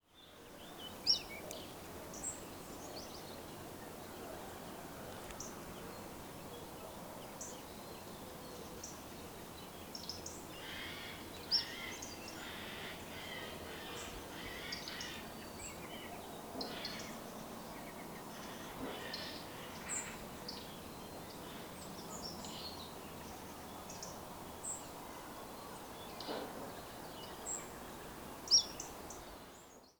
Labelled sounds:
Common Chiffchaff (Phylloscopus collybita)
- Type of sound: call, sweeoo
- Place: Cordes-sur-Ciel, Tarn, Occitanie, France
- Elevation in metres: 260
- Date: 2016-10-09 11:18
- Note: sweeoo or swee-oo call